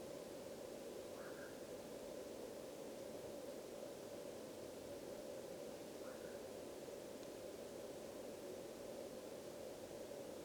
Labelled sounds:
Black-crowned Night Heron (Nycticorax nycticorax)
- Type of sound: nocturnal flight call
- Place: Avignon, Vaucluse, Provence-Alpes-Côte d'Azur, France
- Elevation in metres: 20
- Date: 2020-04-03 00:30